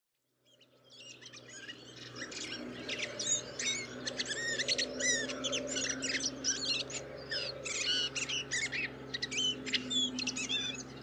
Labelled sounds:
Redwing (Turdus iliacus)
- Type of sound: subsong
- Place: Ireland (near Buttevant), Cork, County Cork, Ireland
- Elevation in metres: 90
- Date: 2021-01-19 10:30